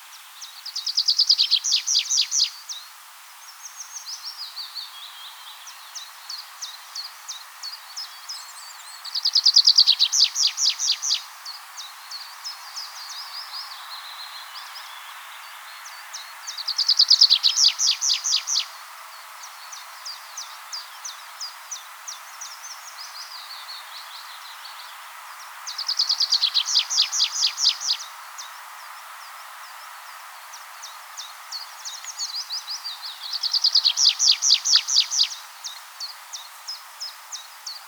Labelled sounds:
Tree Pipit (Anthus trivialis)
- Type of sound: song
- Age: adult
- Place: Haspelmoor, Oberbayern, Bayern, Germany
- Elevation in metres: 550
- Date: 2018-04-17 08:30